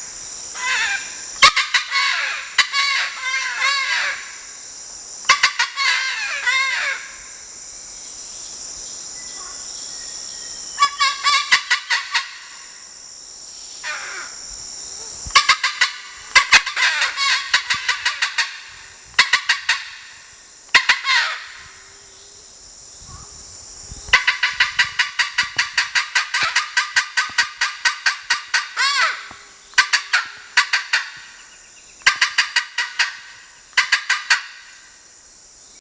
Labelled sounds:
Red-throated Caracara (Ibycter americanus)
- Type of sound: call